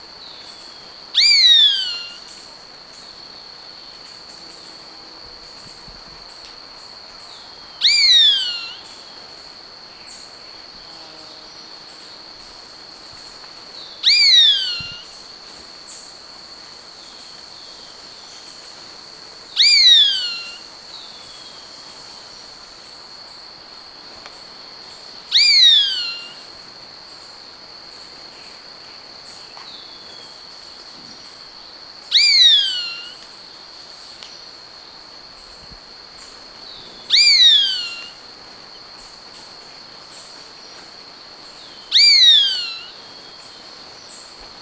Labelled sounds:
Roadside Hawk (Rupornis magnirostris)
- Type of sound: song